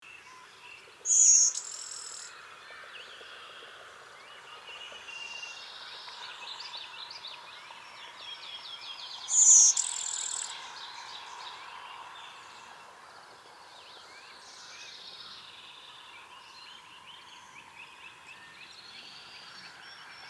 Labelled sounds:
Blue-winged Warbler (Vermivora cyanoptera)
- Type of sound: song
- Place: Murphy-Hanrehan Park Reserve, Dakota, Minnesota, United States
- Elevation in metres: 300
- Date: 2013-06-08 06:14
- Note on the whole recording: Singing from a perch in a clearing full of new Aspen growth